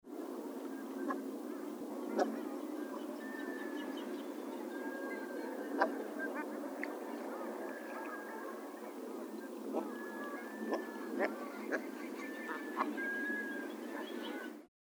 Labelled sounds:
Brant Goose (Branta bernicla)
- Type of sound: flight call
- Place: Les Escoumins, La Haute-Côte-Nord, Québec, Canada
- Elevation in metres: 0
- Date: 2015-05-16 07:06
- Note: Habitat: rocky coastline, mud flats